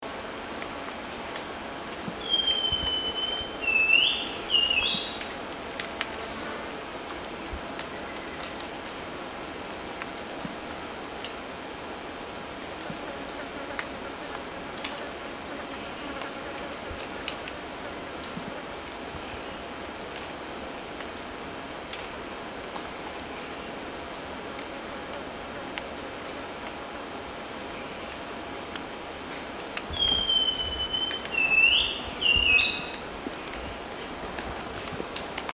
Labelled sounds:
Brown-winged Schiffornis (Schiffornis turdina)
- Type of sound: song
- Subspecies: wallacii
- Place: Novo Progresso, State of Pará, Brazil
- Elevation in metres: 260
- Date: 2019-06-18 07:30